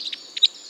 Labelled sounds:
Red Crossbill (Loxia curvirostra)
- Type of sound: aberrant, call, flight call
- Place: Gambaiseuil, Yvelines, Île-de-France, France
- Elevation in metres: 150
- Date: 2020-07-19 07:00
- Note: Odd calls that don't match any type, probably elements of song